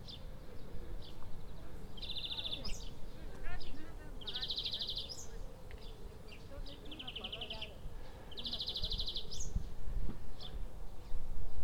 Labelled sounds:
European Greenfinch (Chloris chloris)
- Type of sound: song